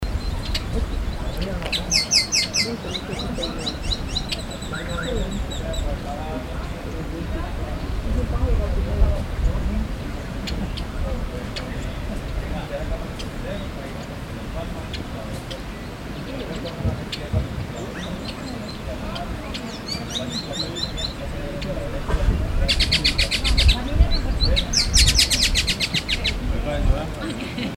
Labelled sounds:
Carib Grackle (Quiscalus lugubris)
- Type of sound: song
- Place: Quindío: Valle de Cocora, Salento 1950 m, Colombia
- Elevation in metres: 1950
- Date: 2022-09-18 09:59